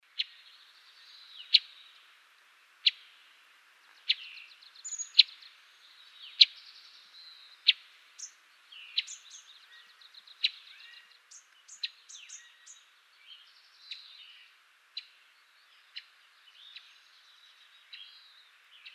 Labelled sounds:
Hepatic Tanager (Piranga hepatica)
- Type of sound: call
- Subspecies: hepatica
- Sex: female
- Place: Cave Creek Canyon, Middle Fork, Chiricahua Mountains, Cochise County, Arizona, United States
- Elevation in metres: 1600
- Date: 2015-05-06 07:29
- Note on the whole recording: regular calls of perched female that moved several times